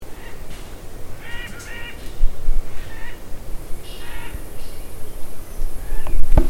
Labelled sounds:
Military Macaw (Ara militaris)
- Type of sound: song
- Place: Sabanalarga, Antioquia, Colombia
- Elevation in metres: 1000
- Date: 2017-06-14 17:00